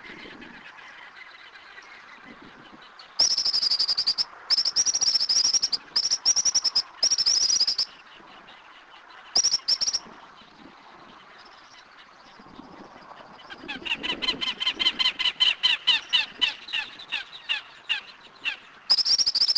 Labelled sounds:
Tropical Kingbird (Tyrannus melancholicus)
- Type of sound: song